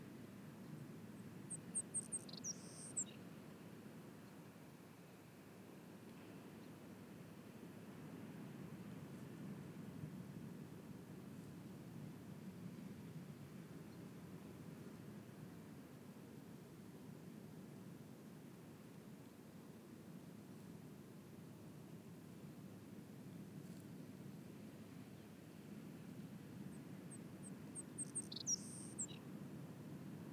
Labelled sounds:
Savannah Sparrow (Passerculus sandwichensis)
- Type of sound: song
- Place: Ferndale, Humboldt County, California, United States
- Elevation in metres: 0
- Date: 2015-07-09 14:27